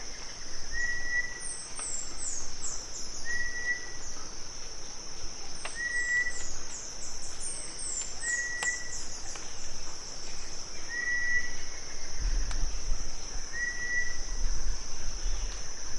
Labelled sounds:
Bartlett's Tinamou (Crypturellus bartletti)
- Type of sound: song